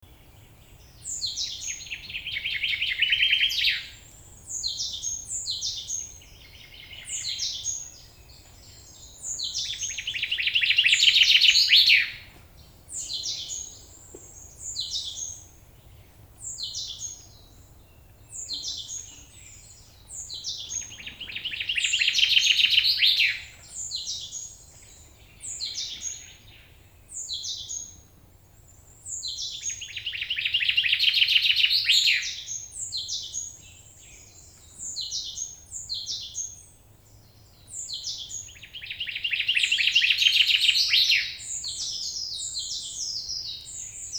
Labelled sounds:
Common Chaffinch (Fringilla coelebs)
- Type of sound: song
- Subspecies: canariensis
- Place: Spain Anaga (near Santa Cruz de Tenerife), Santa Cruz de Tenerife, Canary Islands, Spain
- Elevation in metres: 650
- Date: 2003-03-20 08:30